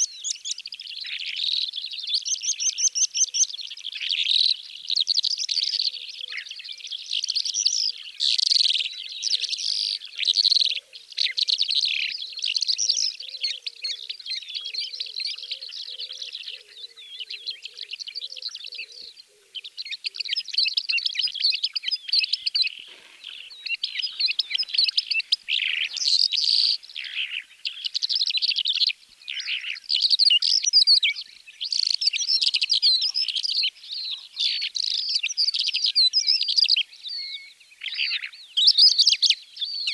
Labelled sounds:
Calandra Lark (Melanocorypha calandra)
- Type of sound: song